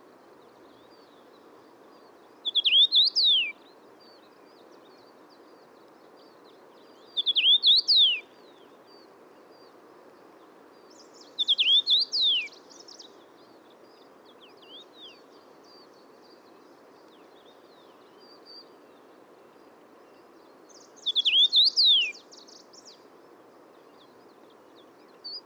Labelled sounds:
Common Rosefinch (Carpodacus erythrinus)
- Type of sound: song